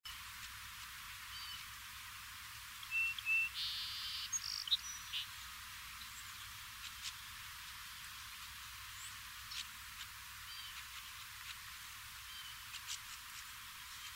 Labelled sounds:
Song Sparrow (Melospiza melodia)
- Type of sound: song
- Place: Jacobson Park, Fayette County, Kentucky, United States
- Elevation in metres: 300
- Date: 2015-03-14 09:00